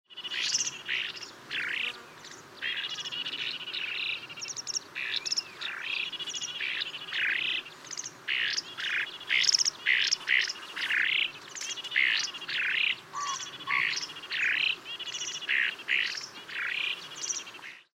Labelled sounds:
Elliot's Laughingthrush (Trochalopteron elliotii)
- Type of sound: call
- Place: Beishan National Forest Park, Qinghai, China
- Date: 2019-07-06 07:00